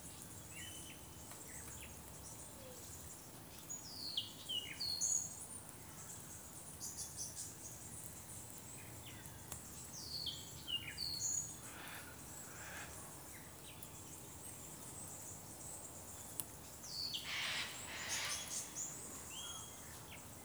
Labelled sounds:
Brown Thornbill (Acanthiza pusilla)